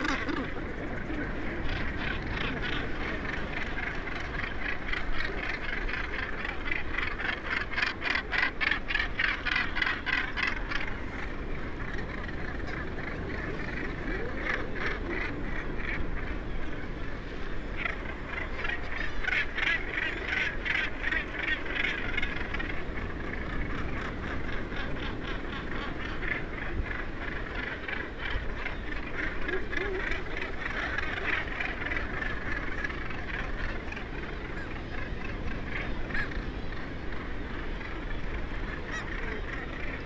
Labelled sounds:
Northern Gannet (Morus bassanus)